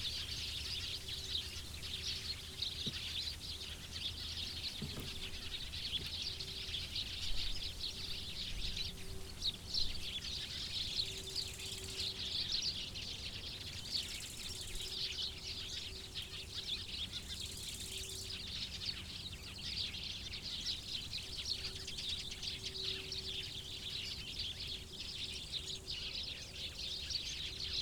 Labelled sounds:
Eurasian Tree Sparrow (Passer montanus)
- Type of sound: call